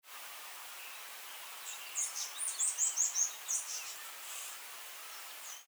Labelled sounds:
Viridian Metaltail (Metallura williami)
- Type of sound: call
- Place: Parque Natural Los Nevados, Colombia
- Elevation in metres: 3400
- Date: 2017-02-10 07:14